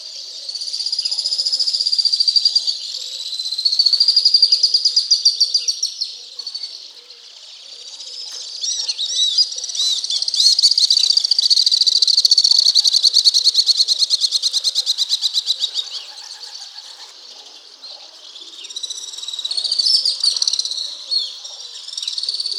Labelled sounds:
Alpine Swift (Tachymarptis melba)
- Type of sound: alarm call, call, flight call, song
- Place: Parque Nacional de Monfragüe (near Torrejón el Rubio), Cáceres, Extremadura, Spain
- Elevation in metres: 260
- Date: 2018-07-01 20:00